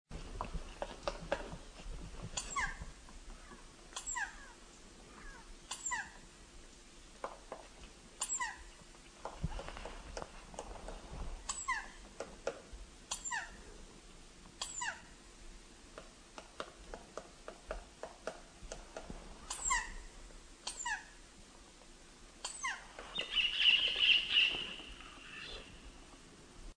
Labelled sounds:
Cream-backed Woodpecker (Campephilus leucopogon)
- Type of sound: call
- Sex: female, male
- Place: Jujuy: 2 km N PN Calilegua: Bananal, Argentina
- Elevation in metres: 650
- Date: 1983-09-07 18:00
- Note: Calls of a male woodpecker that excavating a hole in a tree. The female was also in the tree